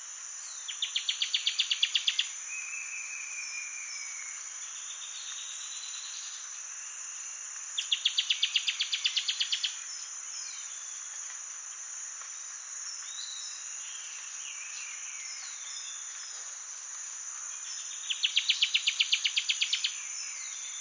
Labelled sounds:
Pacific Antwren (Myrmotherula pacifica)
- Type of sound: song
- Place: San Francisco, Antioquia (Reserva Río Claro), Colombia
- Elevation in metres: 320
- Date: 2017-01-02 10:30